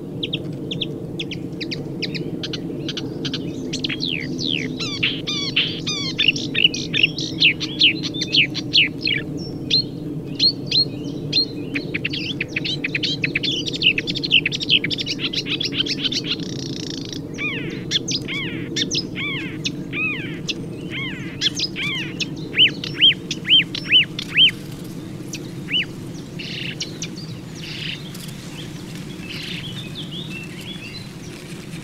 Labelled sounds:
Marsh Warbler (Acrocephalus palustris)
- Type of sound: song